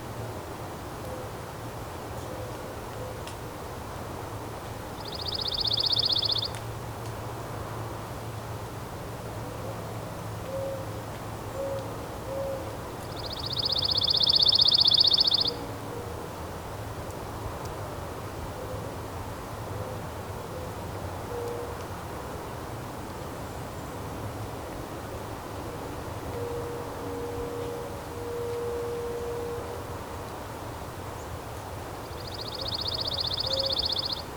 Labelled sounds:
Pine Warbler (Setophaga pinus)
- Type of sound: song